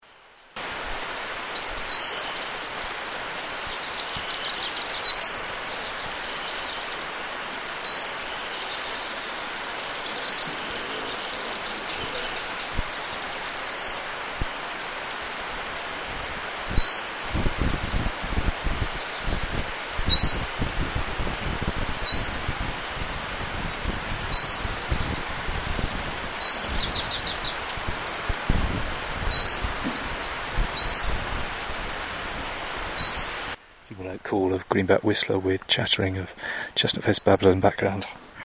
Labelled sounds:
Green-backed Whistler (Pachycephala albiventris)
- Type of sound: call
- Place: Mount Polis, Luzon, Philippines
- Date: 2009-04-22 08:00